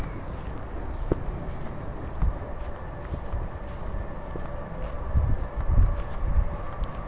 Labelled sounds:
Tree Pipit (Anthus trivialis)
- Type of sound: flight call
- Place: Great Britain, Somerset, England, United Kingdom
- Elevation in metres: 10
- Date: 2021-09-13 06:49